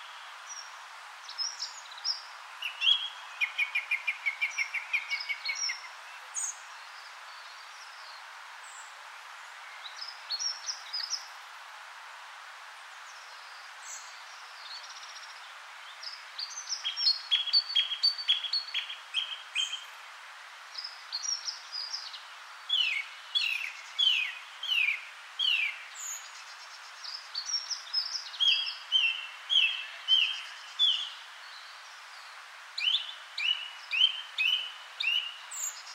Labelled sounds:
Song Thrush (Turdus philomelos)
- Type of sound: song